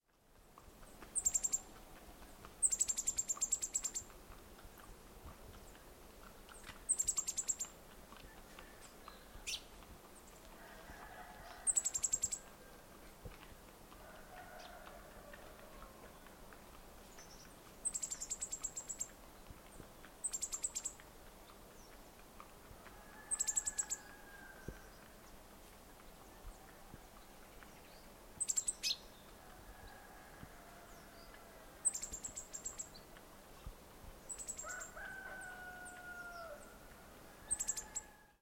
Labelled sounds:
Rock Bunting (Emberiza cia)
- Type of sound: song
- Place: Imlil, Al Haouz, Marrakech-Tensift-Al Haouz, Morocco
- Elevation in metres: 1700
- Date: 2015-12-15 07:30
- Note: Singing from open orchard by roadside